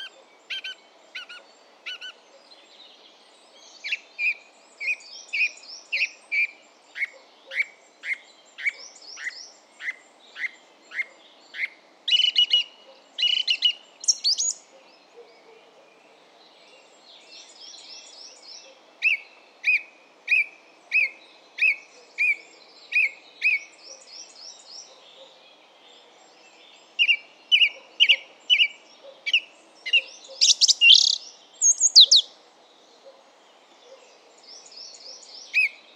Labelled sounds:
Song Thrush (Turdus philomelos)
- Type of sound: song